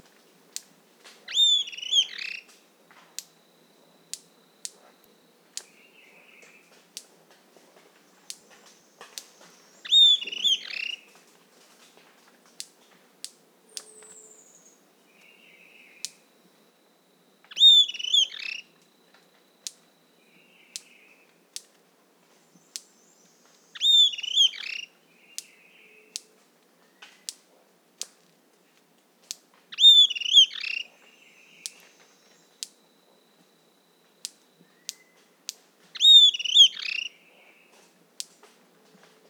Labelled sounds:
Southern Antpipit (Corythopis delalandi)
- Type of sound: song
- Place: Planalto, Bahia, Brazil
- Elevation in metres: 950
- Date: 2023-09-05 08:17